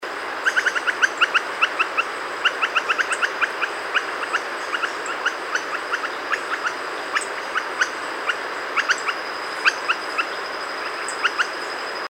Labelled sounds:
Spot-winged Wood Quail (Odontophorus capueira)
- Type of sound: call
- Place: Serra do Mar State Park. Picinguaba, Brazil
- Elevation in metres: 10
- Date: 2003-11-11 08:37
- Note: lowland humid forest - one or two of the flock, disturbed by my approach, flew off and the others remained on the ground giving these calls